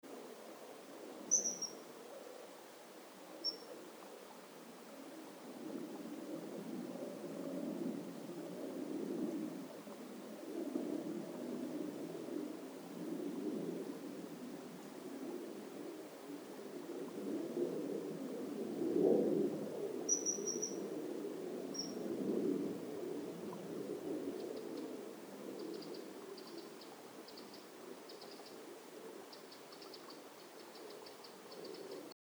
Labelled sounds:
Common Kingfisher (Alcedo atthis)
- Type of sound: flight call
- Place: Bobingen / Schwettinger -in Bayern, Germany
- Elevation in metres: 516
- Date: 2018-11-09